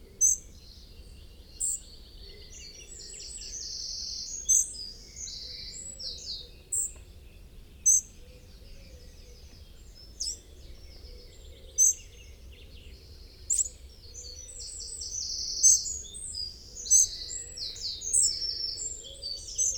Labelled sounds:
Spotted Flycatcher (Muscicapa striata)